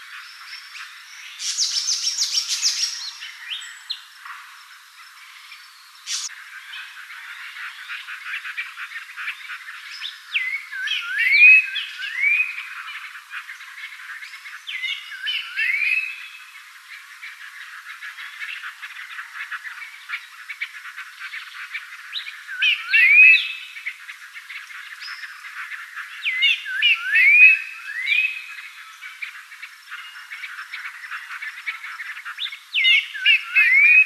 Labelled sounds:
Tanzanian Illadopsis (Illadopsis distans)
- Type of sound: song